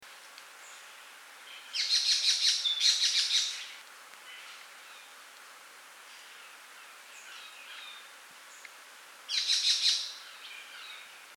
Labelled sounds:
Common Square-tailed Drongo (Dicrurus ludwigii)
- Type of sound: song
- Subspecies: muenzneri
- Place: Uswun Unga Scarp Fores Nat Forest Reserve, above Uluti, Udzungwa Mts., Tanzania
- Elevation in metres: 1600
- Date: 2017-10-03 15:43